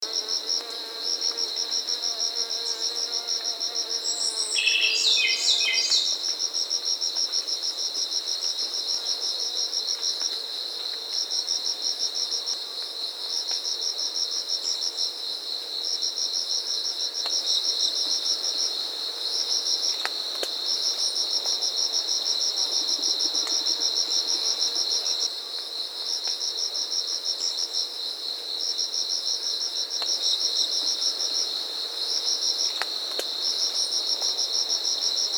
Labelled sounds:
Okinawa Robin (Larvivora namiyei)
- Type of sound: song
- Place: Kunigami, Okinawa Prefecture, Japan
- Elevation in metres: 50
- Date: 2013-06-14 07:31